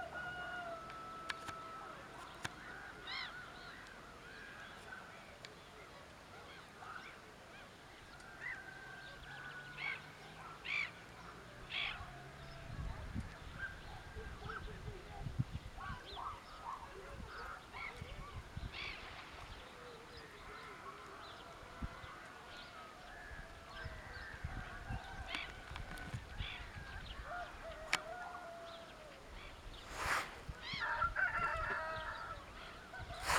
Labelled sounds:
Black-headed Gull (Chroicocephalus ridibundus)